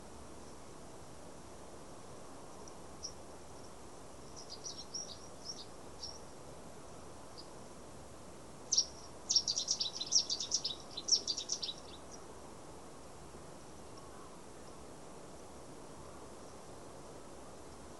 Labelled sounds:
Cetti's Warbler (Cettia cetti)
- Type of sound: song
- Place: Cahore Marsh, Ireland
- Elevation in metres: 0
- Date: 2022-04-22 18:00